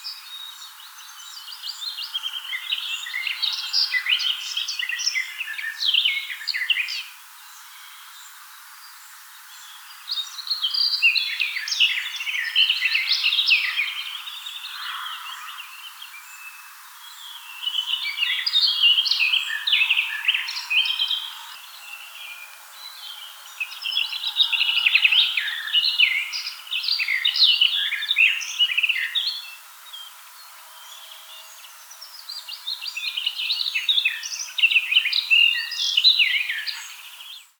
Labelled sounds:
Garden Warbler (Sylvia borin)
- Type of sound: song